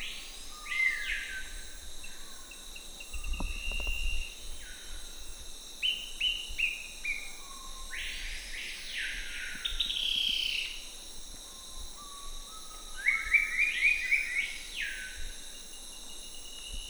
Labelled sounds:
Lawrence's Thrush (Turdus lawrencii)
- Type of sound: song